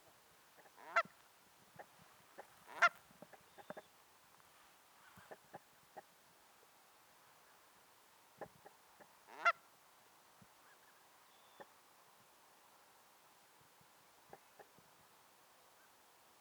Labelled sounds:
Barnacle Goose (Branta leucopsis)
- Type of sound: alarm call, call
- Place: Eastern Region, Iceland
- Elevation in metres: 10
- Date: 2018-08-09 19:00